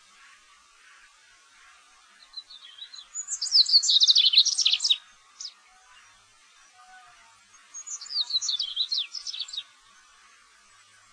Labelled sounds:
Double-collared Seedeater (Sporophila caerulescens)
- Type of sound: song
- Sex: male
- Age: adult
- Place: La Viña, Paclín, Catamarca, Argentina
- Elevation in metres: 500
- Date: 2006-02-23 10:00
- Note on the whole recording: Songs of two seedeater males. Recorded along a path with pastures and native shrubs